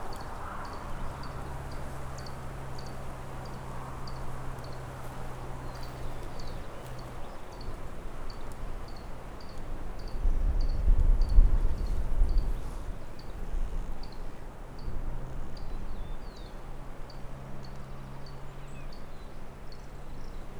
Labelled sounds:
White-throated Treerunner (Pygarrhichas albogularis)
- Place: Tolhuin, Tolhuin, Tierra del Fuego Province, Argentina
- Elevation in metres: 70
- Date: 2022-12-05 09:30